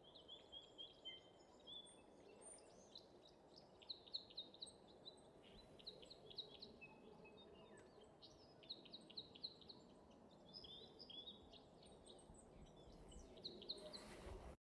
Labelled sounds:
Red Crossbill (Loxia curvirostra)
- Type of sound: call